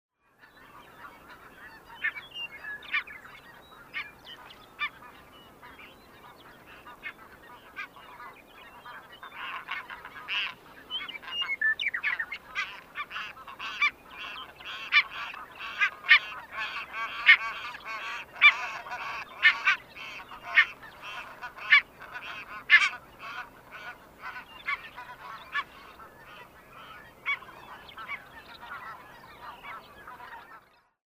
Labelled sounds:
Ross's Goose (Anser rossii)
- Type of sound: flight call
- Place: Vendel Road, Salton Sea NWR, Brawley, Imperial County, California, United States
- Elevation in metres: -70
- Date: 2018-01-19 11:28